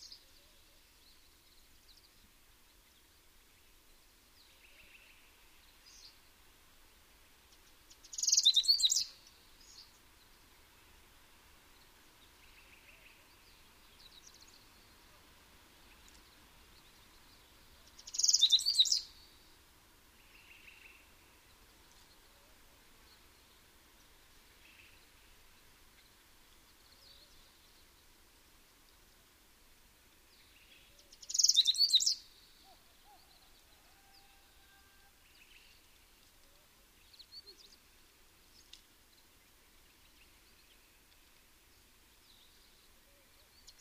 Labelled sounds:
Cinnamon-breasted Bunting (Emberiza tahapisi)
- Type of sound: song